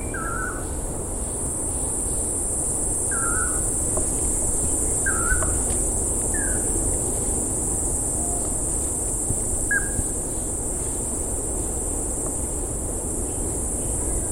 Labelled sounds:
Lance-tailed Manakin (Chiroxiphia lanceolata)
- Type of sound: song